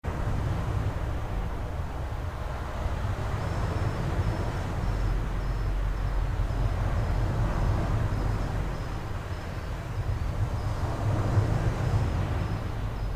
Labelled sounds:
White-rumped Swift (Apus caffer)
- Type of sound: begging call
- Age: juvenile
- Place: zona de playa, algeciras, cádiz, andalucía, Spain
- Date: 2016-07-24
- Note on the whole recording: Toma 18 de un nido de vencejo cafre en un bunquer militar avandonado de una playa tranquila. Los adultos usurparon el nido a una pareja de golondrina dáurica. Llamadas de los pollos reclamando comida